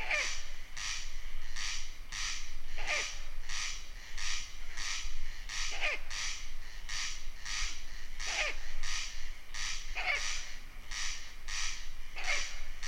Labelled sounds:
Ural Owl (Strix uralensis)
- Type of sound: call
- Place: Gmina Komańcza, sanocki, Województwo podkarpackie, Poland
- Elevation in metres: 440
- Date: 2018-05-30 00:00
- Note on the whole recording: anusual call, probably female, second bird in background; loose trees (and avenue) surrounded by meadows few thousand meters from forest